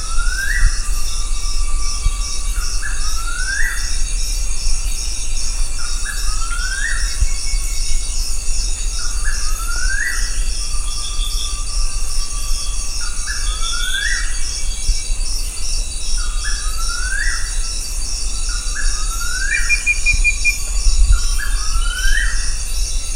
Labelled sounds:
Silky-tailed Nightjar (Antrostomus sericocaudatus)
- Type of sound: song